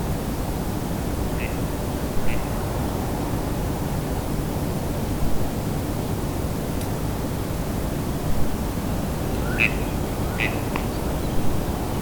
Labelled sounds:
Gadwall (Mareca strepera)
- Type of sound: flight call
- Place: Amersfoort, Amersfoort, Utrecht, Netherlands
- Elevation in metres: 10
- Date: 2019-01-09 02:45